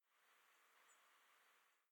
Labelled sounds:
European Robin (Erithacus rubecula)
- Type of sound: nocturnal flight call
- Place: Baix Camp (near Riudecols), Tarragona, Catalunya, Spain
- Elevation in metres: 320
- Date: 2020-09-18 07:00